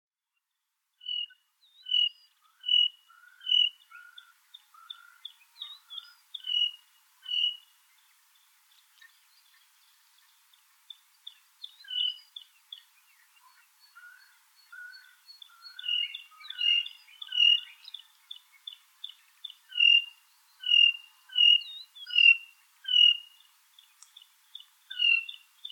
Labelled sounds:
Barred Wren-Warbler (Calamonastes fasciolatus)
- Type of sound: call
- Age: adult
- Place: City of Matlosana (near Klerksdorp), Southern DC, North West, South Africa
- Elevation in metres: 1400
- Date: 2021-11-13 05:00
- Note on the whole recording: Bird calling along well wooded rocky hillside. Some recorder noise nose reduced. New bird in this area